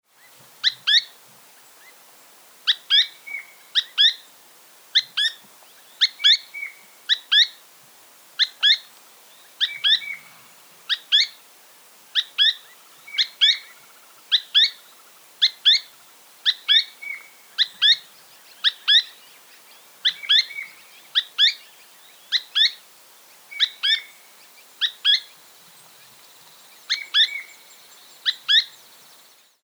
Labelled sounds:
Apurimac Spinetail (Synallaxis courseni)
- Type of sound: song
- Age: adult
- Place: Santa Teresa, La Convención, Cuzco, Peru
- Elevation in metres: 3600
- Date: 2019-10-09 06:32